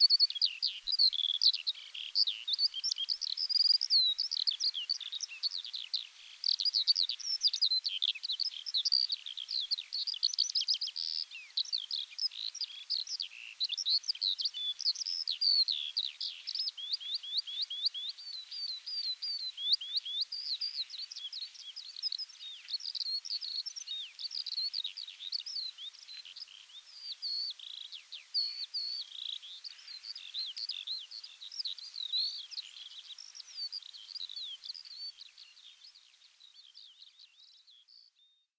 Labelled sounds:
Eurasian Skylark (Alauda arvensis)
- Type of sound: song